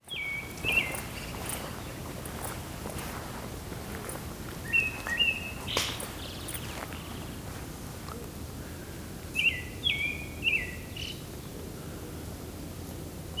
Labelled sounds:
Pale Thrush (Turdus pallidus)
- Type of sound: song
- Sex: male
- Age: adult
- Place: Busan, Busan, South Korea
- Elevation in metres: 60
- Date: 2017-04-29 09:00